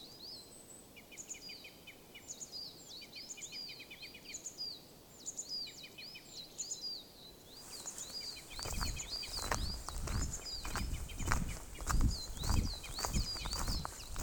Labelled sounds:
Red Crossbill (Loxia curvirostra)
- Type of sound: call